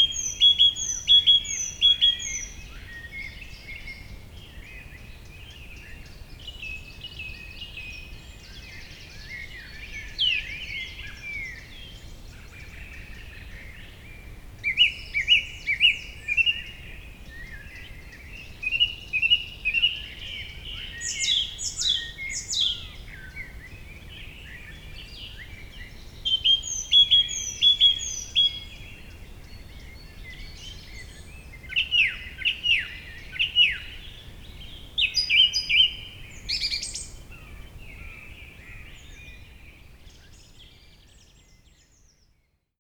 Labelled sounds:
Song Thrush (Turdus philomelos)
- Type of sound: song